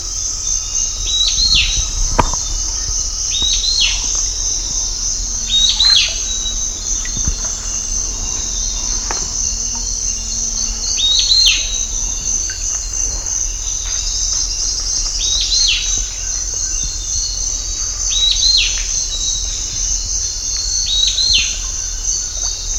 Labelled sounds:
Dot-backed Antbird (Hylophylax punctulatus)
- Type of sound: song
- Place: Sacha Lodge, Rio Napo, Orellana, Ecuador
- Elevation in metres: 250
- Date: 1998-03-03